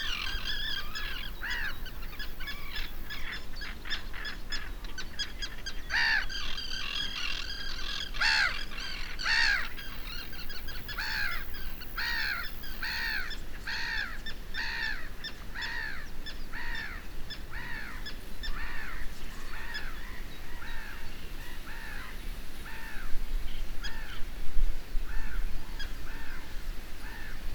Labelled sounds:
Common Tern (Sterna hirundo)
- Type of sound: alarm call